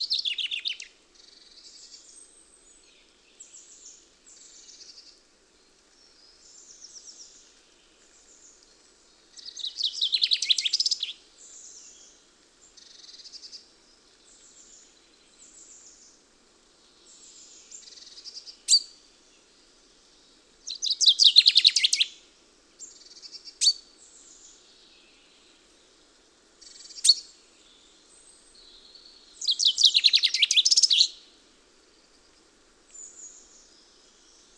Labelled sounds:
Common Chaffinch (Fringilla coelebs)
- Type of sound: call, song
- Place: Quinçay, Vienne, Nouvelle-Aquitaine, France
- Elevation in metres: 130
- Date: 2020-02-20 10:30
- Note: Parabole DIY (2x micro EM172) + zoom F1